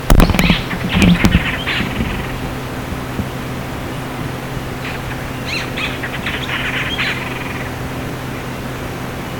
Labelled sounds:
Black-headed Saltator (Saltator atriceps)
- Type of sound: song
- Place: Quintana Roo, Coba Ruins, Mexico
- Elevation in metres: 20
- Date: 1989-02-21